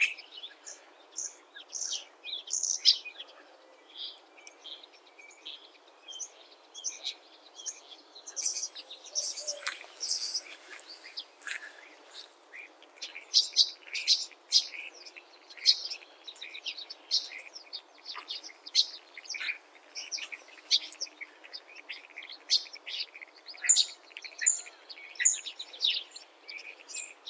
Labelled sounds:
Common Starling (Sturnus vulgaris)
- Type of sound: song